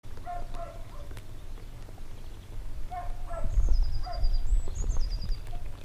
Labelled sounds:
Eurasian Blue Tit (Cyanistes caeruleus)
- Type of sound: song
- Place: lora del río, sevilla, andalucía, Spain
- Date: 2014-03-22